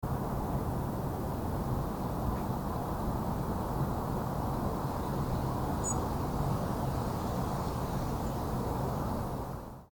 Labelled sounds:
European Robin (Erithacus rubecula)
- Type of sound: nocturnal flight call
- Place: Pihlajamäki, Helsinki, Uusimaa, Finland
- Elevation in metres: 40
- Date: 2020-09-26 01:23